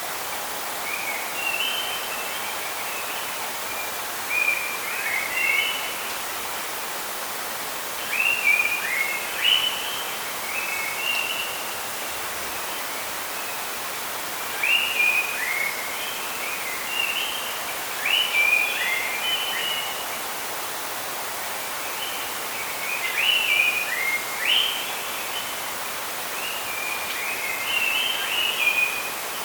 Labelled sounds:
Orange Ground Thrush (Geokichla gurneyi)
- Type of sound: song
- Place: Ndundulu, Udzungwa Mts, Iringa Region, Tanzania
- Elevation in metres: 1720
- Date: 1991-08-01 06:10